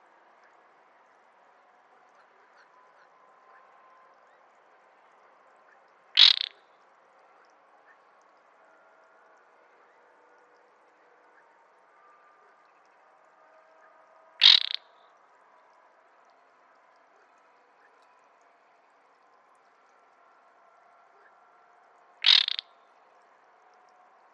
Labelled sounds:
Baillon's Crake (Zapornia pusilla)
- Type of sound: female song? or short male song?